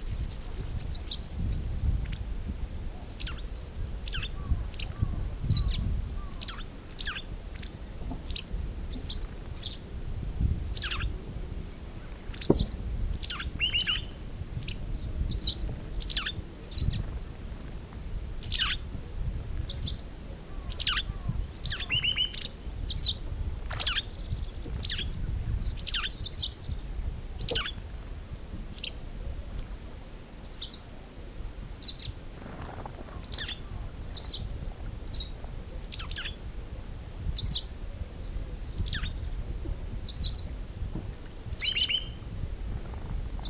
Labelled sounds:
White Wagtail (Motacilla alba)
- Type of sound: call